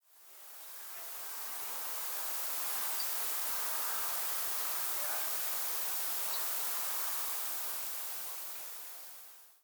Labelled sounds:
Ortolan Bunting (Emberiza hortulana)
- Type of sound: flight call, nocturnal flight call
- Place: Ida Gerhard, Netherlands
- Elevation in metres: 10
- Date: 2020-09-02 23:31